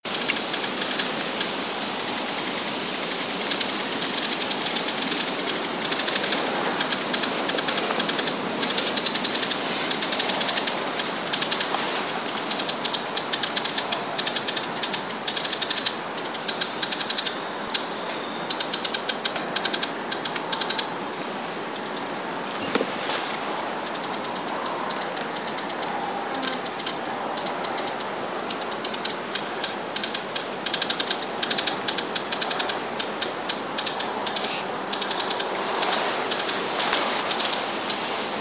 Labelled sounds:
Wrentit (Chamaea fasciata)
- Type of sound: call
- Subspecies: fasciata
- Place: Carmel-by-the-Sea, Monterey County, California, United States
- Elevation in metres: 40
- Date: 2017-09-08 10:30